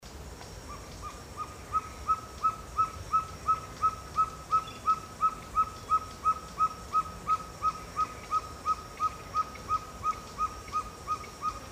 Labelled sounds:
Ferruginous Pygmy Owl (Glaucidium brasilianum)
- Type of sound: call
- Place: Turmalina, SP, Brazil
- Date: 2009-12-26 10:45